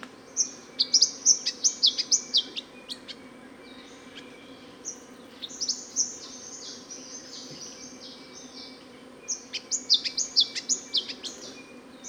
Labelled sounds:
Brown Gerygone (Gerygone mouki)
- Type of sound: call